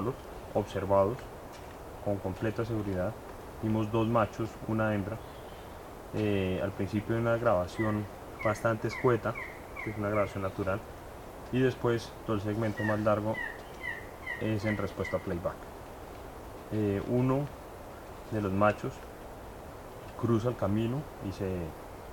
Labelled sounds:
Uniform Antshrike (Thamnophilus unicolor)